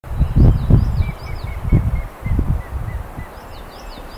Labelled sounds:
Grey-headed Woodpecker (Picus canus)
- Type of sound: song
- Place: Schilpario, Provincia di Bergamo, Lombardia, Italy
- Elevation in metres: 1000
- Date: 2017-03-18 09:30